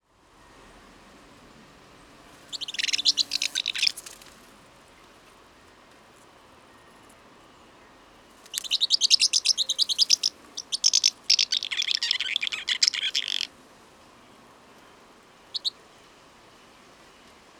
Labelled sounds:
Common House Martin (Delichon urbicum)
- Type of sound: call, song
- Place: Thongsbridge, Holmfirth, West Yorkshire, United Kingdom
- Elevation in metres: 150
- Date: 2023-06-10 17:47
- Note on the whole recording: During nest-building